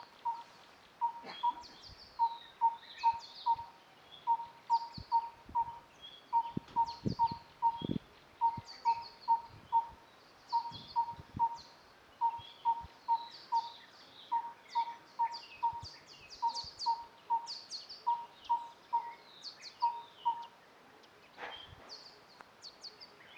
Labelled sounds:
Yellow-rumped Tinkerbird (Pogoniulus bilineatus)
- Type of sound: song
- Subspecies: jacksoni
- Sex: male
- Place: Naro Moru River Lodge, Naro Moru, Laikipia, Kenya
- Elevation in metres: 2000
- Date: 2016-02-02 17:30
- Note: Recorded using Nokia Lumia 650 with Audio Recorder HiFi app. Volume amplified using Audacity. Natural vocalizations of Yellow-rumped Tinkerbird. Very common around the lodge